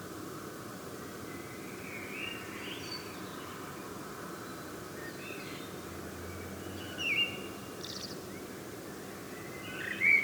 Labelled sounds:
Common Blackbird (Turdus merula)
- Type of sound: song
- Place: Mirecourt, Vosges, Grand Est, France
- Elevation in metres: 280
- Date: 2021-03-29 06:00